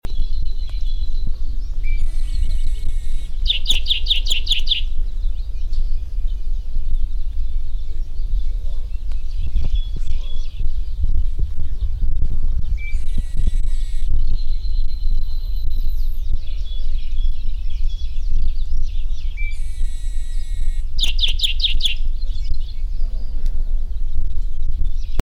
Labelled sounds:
Medium Tree Finch (Camarhynchus pauper)
- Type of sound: song
- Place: Floreana, Galapagos, Ecuador
- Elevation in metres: 500
- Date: 2008-02-17 10:00
- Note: Note that the buzz is part of the song